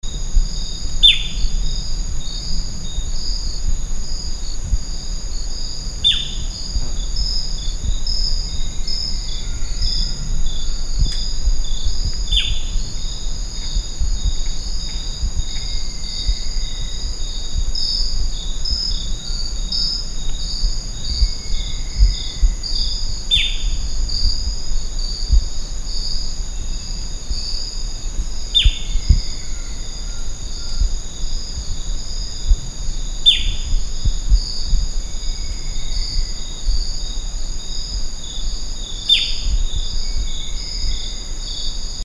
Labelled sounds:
Rufous-capped Antthrush (Formicarius colma)
- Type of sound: call
- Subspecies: ruficeps
- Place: Estação Veracruz, Porto Seguro, BA, Brazil
- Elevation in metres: 70
- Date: 2012-10-16 06:00
- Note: FNJV 29833 - Casa da Floresta